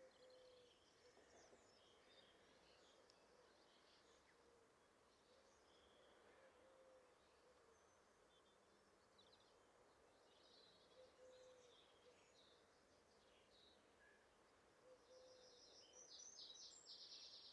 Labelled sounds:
Song Thrush (Turdus philomelos)